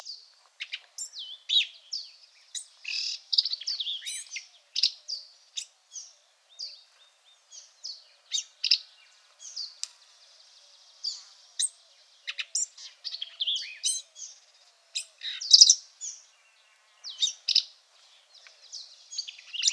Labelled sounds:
Black-capped Vireo (Vireo atricapilla)
- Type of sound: song
- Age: adult
- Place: Rocksprings, Edwards County, Texas, United States
- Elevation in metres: 550
- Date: 2020-07-05 08:00